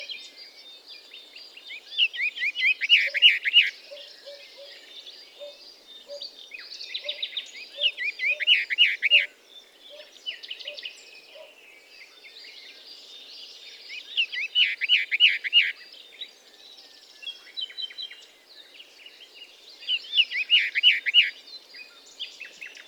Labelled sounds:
Western Orphean Warbler (Curruca hortensis)
- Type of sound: song
- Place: Arboussols, Pyrénées-Orientales, Occitanie, France
- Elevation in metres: 600
- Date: 2017-05-31 06:11
- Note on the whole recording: Zoom H6 - Wildtronics parabole. During a bird training for AFB (French Agency for Biodiversity - Agence française pour la biodiversité)